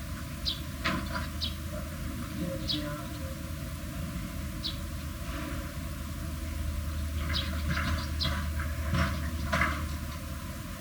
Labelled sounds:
Barn Swallow (Hirundo rustica)